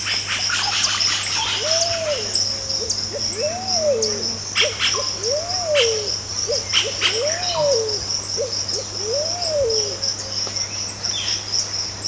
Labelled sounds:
Pale-vented Pigeon (Patagioenas cayennensis)
- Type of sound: song
- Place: Cocha Cashu Biological Station, Manu National Park, Peru
- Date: 2001-09-25
- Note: series of five songs. Habitat: Evergreen lowland forest, Flood plain forest. Ref: CC11A580